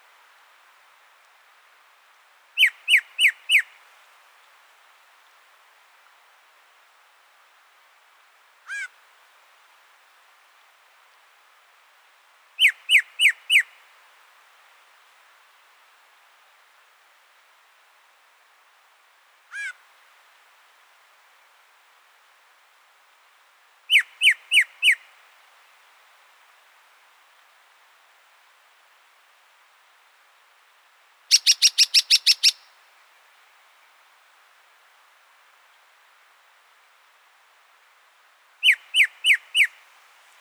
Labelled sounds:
Yellow-breasted Chat (Icteria virens)
- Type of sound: song